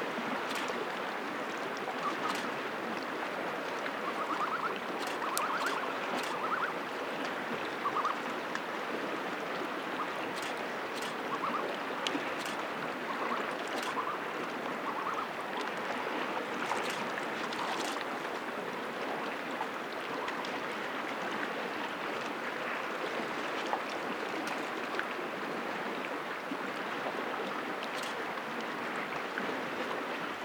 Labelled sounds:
Common Eider (Somateria mollissima)